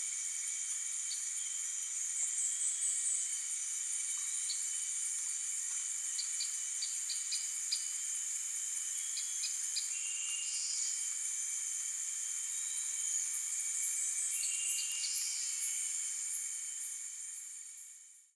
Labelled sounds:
Whiskered Treeswift (Hemiprocne comata)
- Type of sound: call
- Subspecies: comata
- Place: Panti Bird Sanctuary, Johor, Malaysia
- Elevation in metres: 10
- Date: 2022-05-15 11:00